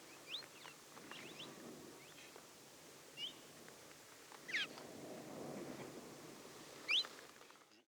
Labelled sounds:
Mongolian Finch (Bucanetes mongolicus)
- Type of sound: alarm call, call, flight call
- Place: Mankhan, Khovd, Mongolia
- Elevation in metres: 3100
- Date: 2022-08-26 09:00